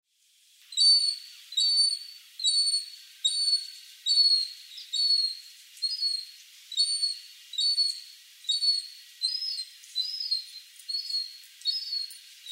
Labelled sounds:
Lesser Black-backed Gull (Larus fuscus)
- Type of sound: begging call
- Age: juvenile
- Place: Zuidoost Singelsgracht e.o., Den Haag, ZH, Netherlands
- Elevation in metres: 0
- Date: 2013-08-28 09:15
- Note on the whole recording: 1 cy bird calling for long times in absence(?) of parent. Recorded from c. 25 m., with a lot of city noise. Same as XC146566